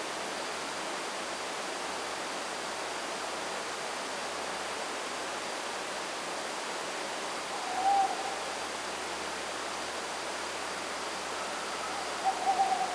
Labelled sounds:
Tawny Owl (Strix aluco)
- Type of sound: song